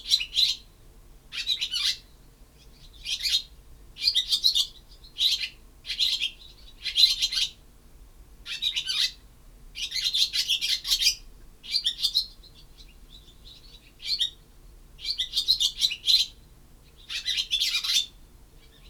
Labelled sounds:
Barn Swallow (Hirundo rustica)
- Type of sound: call